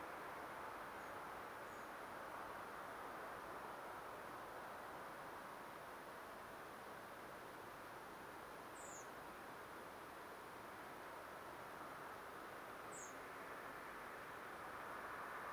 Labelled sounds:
Common Blackbird (Turdus merula)
- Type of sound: flight call, nocturnal flight call
- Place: Wijk bij Duurstede, Utrecht, Netherlands
- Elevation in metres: 4
- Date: 2018-11-04 00:32
- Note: Nocturnal migration, recording from backyard, Olympus LS12